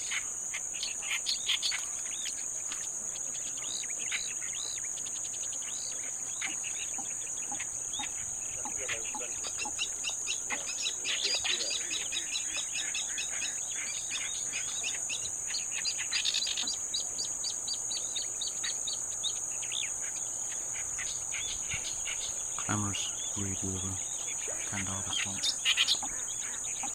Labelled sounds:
Clamorous Reed Warbler (Acrocephalus stentoreus)